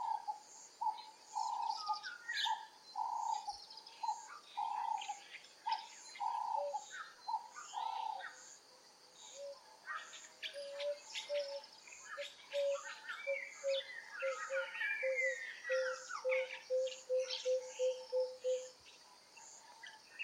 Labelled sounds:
Ring-necked Dove (Streptopelia capicola)
- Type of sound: song